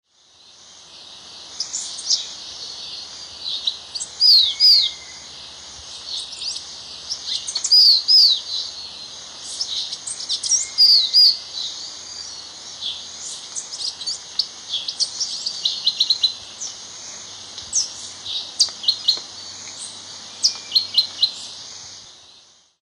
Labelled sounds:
Orange-crowned Euphonia (Euphonia saturata)
- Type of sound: song
- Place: Pichincha: Pedro Vicente de Maldonado, Ecuador
- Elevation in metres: 500